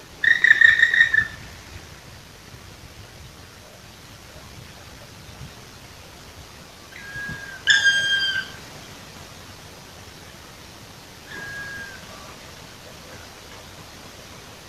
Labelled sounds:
Black Woodpecker (Dryocopus martius)
- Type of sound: call